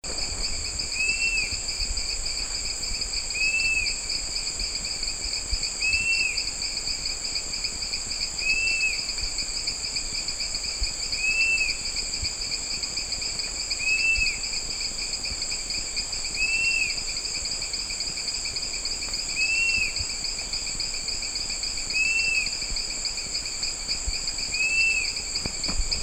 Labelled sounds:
Dusky-capped Flycatcher (Myiarchus tuberculifer)
- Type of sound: song
- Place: Novo Repartimento, Pará, Brazil
- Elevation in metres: 90
- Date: 2015-01-17 07:00